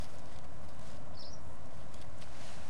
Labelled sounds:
Two-barred Warbler (Phylloscopus plumbeitarsus)
- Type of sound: call
- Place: Great Britain, Northumberland, England, United Kingdom
- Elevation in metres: 30
- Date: 2020-09-29 13:15